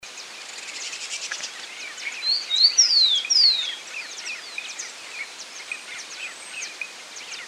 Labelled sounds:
Rufous-collared Sparrow (Zonotrichia capensis)
- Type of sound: song
- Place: Siberia near Comarapa, Santa Cruz, Bolivia
- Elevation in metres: 2300
- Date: 1992-01-07 08:00